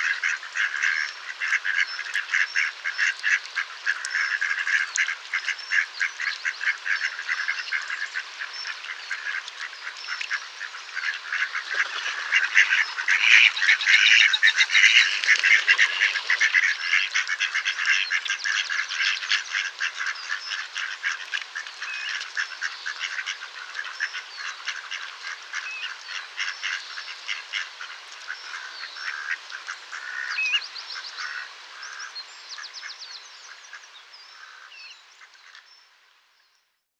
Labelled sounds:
Mallard (Anas platyrhynchos)
- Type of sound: song